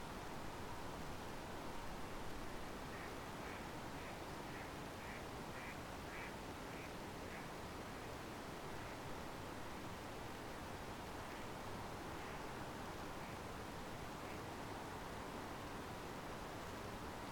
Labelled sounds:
Mallard (Anas platyrhynchos)
- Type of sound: nocturnal flight call
- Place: Great Britain (near London), Greater London, England, United Kingdom
- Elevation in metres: 70
- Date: 2020-11-05 03:00